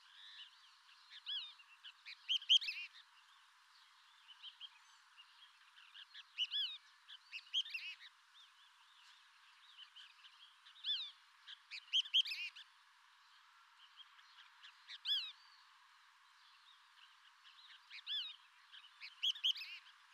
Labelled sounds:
Cassin's Kingbird (Tyrannus vociferans)
- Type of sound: song
- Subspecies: vociferans
- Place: Oaxaca, San Augustin Etla, terreno de Golf, Mexico
- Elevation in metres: 1700
- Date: 2020-06-06 16:00